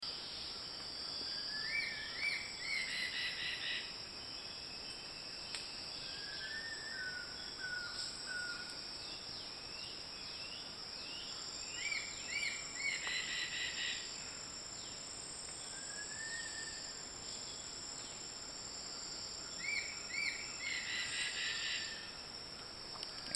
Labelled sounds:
Pearly Antshrike (Megastictus margaritatus)
- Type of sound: song
- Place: Carauari, State of Amazonas, Brazil
- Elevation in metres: 90
- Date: 2015-08-18 07:00